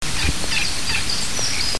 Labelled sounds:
Scaly-naped Amazon (Amazona mercenarius)
- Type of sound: flight call
- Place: Lepipuerto, Serrania de los Yariguies, Colombia
- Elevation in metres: 2900
- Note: Ref: Donegan TM, Avendaño JE, Briceño ER & Huertas BC. 2007. Bird range extensions with taxonomic and ecological notes from Serranía de los Yariguíes, Colombias new National Park. Bulletin of the British Ornithologists' Club 127(3): 172-213